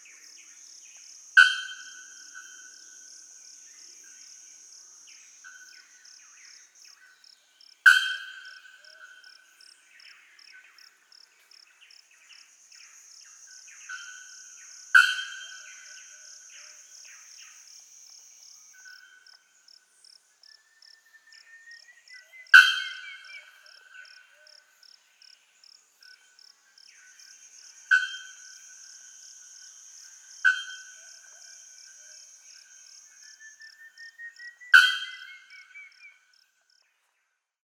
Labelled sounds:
Bare-throated Bellbird (Procnias nudicollis)
- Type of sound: canto